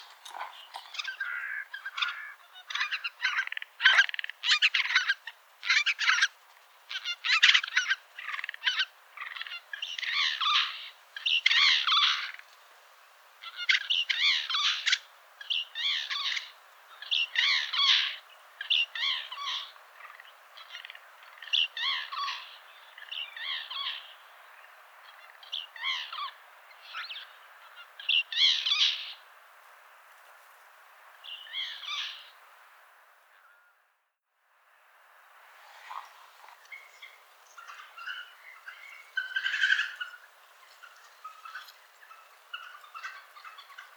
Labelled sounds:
Eurasian Jay (Garrulus glandarius)
- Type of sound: call, flight call, imitation, song
- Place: Grosseto (near Principina A Mare), Provincia di Grosseto, Toscana, Italy
- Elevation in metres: 10
- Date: 2016-04-23 11:00